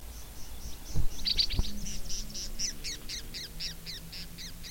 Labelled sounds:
Chestnut-collared Swift (Streptoprocne rutila)
- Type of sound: song
- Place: San Augustin Etla, camino al bosque, Mexico
- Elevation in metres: 1900
- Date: 2015-06-01 09:00